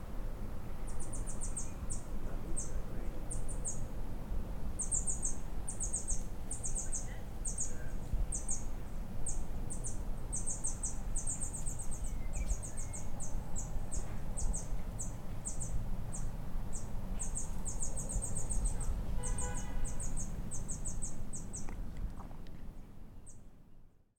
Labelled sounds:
Goldcrest (Regulus regulus)
- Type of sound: call